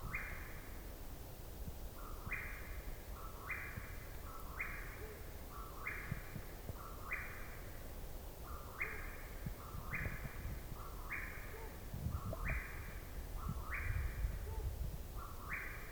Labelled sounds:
Flammulated Owl (Psiloscops flammeolus)
- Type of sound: song
- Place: Coronado National Forest (near Mount Lemmon), Pima County, Arizona, United States
- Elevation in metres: 1800
- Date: 2015-04-28 21:30
- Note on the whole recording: Flammulated Owl being drowned out largely by Mexican Whip-poor-will. 2 FLOW calling at one point